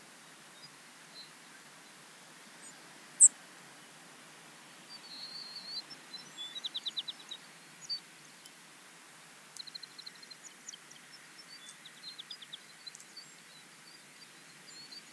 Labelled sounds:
Savannah Sparrow (Passerculus sandwichensis)
- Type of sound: flight call